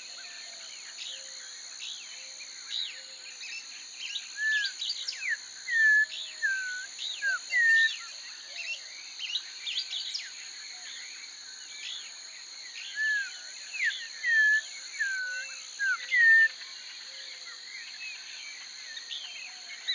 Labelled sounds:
Audubon's Oriole (Icterus graduacauda)